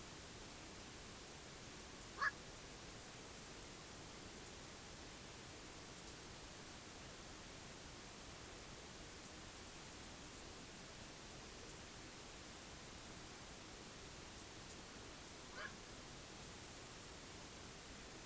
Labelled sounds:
Black-crowned Night Heron (Nycticorax nycticorax)
- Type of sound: nocturnal flight call
- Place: EIN Alta Garrotxa - Cingles de Gitarriu, Spain
- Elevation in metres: 950
- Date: 2020-09-28 21:36